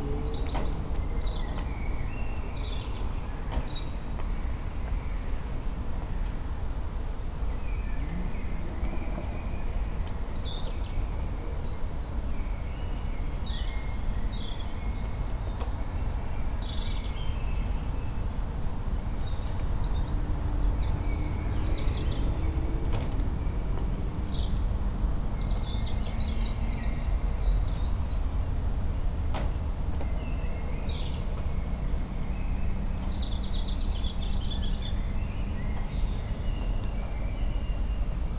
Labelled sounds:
European Robin (Erithacus rubecula)
- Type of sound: song